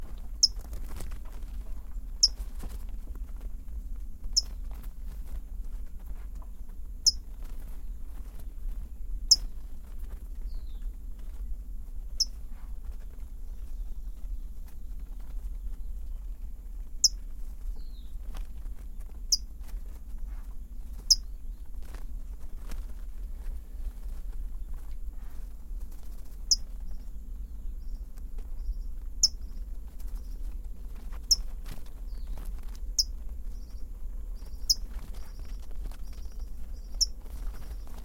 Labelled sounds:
Hooded Warbler (Setophaga citrina)
- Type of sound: call
- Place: Minatitlan, refineria de SAnta Alejandrina, Veracruz, Mexico
- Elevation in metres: 40
- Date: 2013-09-16 11:00
- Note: Bird waiting in a bird bag before been banded. I record the call through the bag